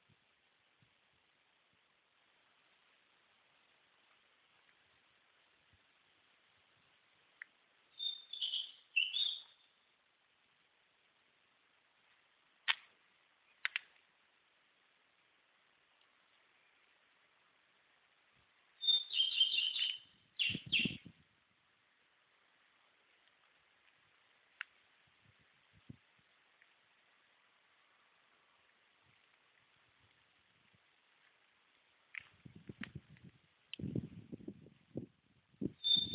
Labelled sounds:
Common Redstart (Phoenicurus phoenicurus)
- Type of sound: song